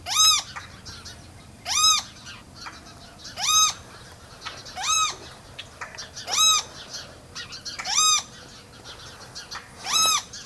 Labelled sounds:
Great Kiskadee (Pitangus sulphuratus)
- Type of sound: call